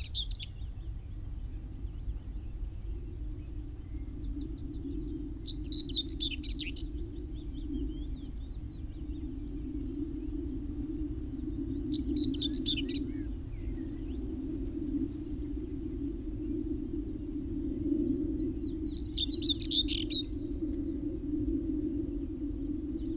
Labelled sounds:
Common Whitethroat (Curruca communis)